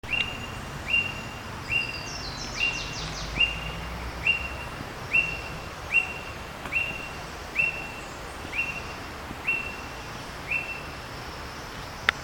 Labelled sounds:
Squirrel Cuckoo (Piaya cayana)
- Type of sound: alarm call
- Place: nova lima, brasil, Brazil
- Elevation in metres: 790
- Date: 2010-10-02 08:36